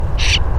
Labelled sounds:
Common Snipe (Gallinago gallinago)
- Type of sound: flight call
- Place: Hof HaCarmel (near Atlit), Hadera, Haifa District, Israel
- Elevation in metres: 0
- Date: 2019-03-24 18:00